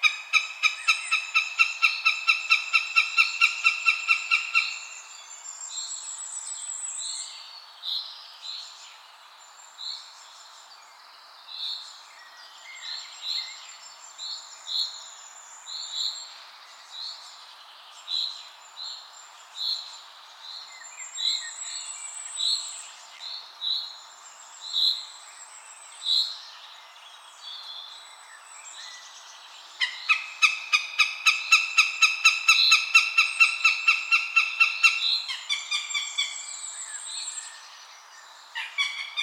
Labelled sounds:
Northern Goshawk (Accipiter gentilis)
- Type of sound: call